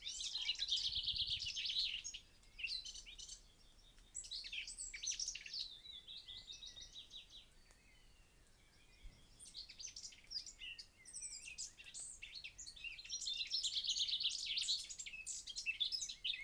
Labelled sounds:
Eurasian Blackcap (Sylvia atricapilla)
- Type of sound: song